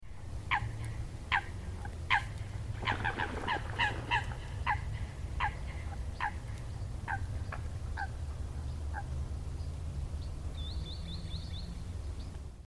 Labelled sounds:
Eurasian Coot (Fulica atra)
- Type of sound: call
- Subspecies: atra
- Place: Marais de l'Etournel, Pougny, Ain, France
- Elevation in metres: 340
- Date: 2009-09-06 10:00